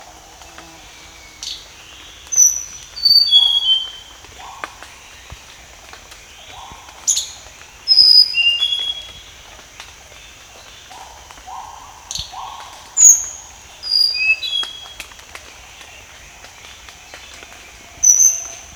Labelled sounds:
Grey-chested Jungle Flycatcher (Cyornis umbratilis)
- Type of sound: song